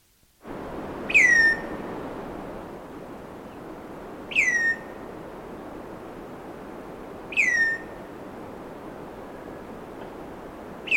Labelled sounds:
Chestnut-crowned Antpitta (Grallaria ruficapilla)
- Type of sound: call
- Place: Huila, San Agustín, Reserva Los Yalcones, Cerca a la casa de la Reserva, Colombia
- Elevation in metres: 2500
- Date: 2005-08-17 16:42